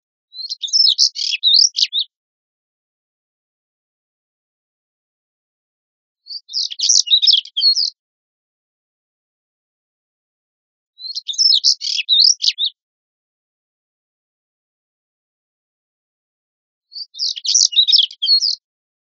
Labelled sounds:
African Stonechat (Saxicola torquatus)
- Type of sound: song
- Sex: male
- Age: adult
- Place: Ruimsig sports ground, South Africa
- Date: 2020-07-12 15:30
- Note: Sennheiser ME67 and TASCAM DR100MII